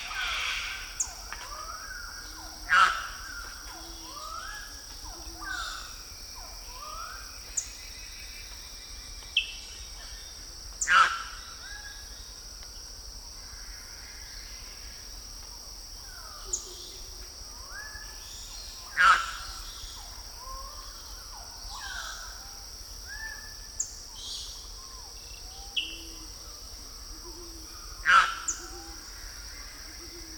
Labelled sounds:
Trumpet Manucode (Phonygammus keraudrenii)